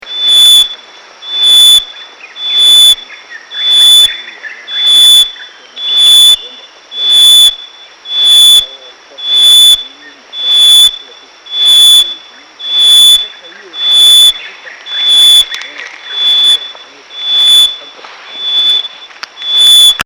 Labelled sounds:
Black-faced Rufous Warbler (Bathmocercus rufus)
- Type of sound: song
- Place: Buhoma2, Bwindi Impenetrable Forest, Uganda
- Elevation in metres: 1520
- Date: 2010-06-14 11:00
- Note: calling from thick scrub just above ground level